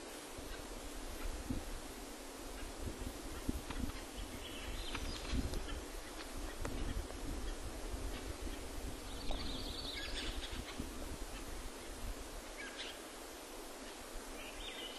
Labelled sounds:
Canada Jay (Perisoreus canadensis)
- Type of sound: call